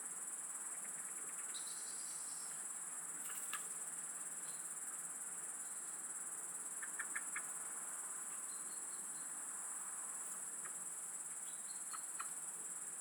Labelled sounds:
Common Blackbird (Turdus merula)
- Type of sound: alarm call, call
- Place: Bobingen / Schwettinger -in Bayern, Germany
- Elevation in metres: 516
- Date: 2019-09-29